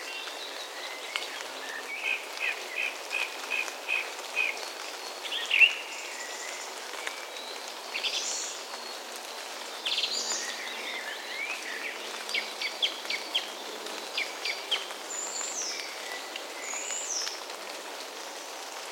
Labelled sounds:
Song Thrush (Turdus philomelos)
- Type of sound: song